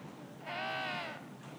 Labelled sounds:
Emperor Penguin (Aptenodytes forsteri)
- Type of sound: call
- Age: adult
- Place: Weddell Sea, 63km south of Snow HIll Island, Antarctica
- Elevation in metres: 0
- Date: 2024-02-26 10:30
- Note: two individuals, one calling. at sea on frozen ice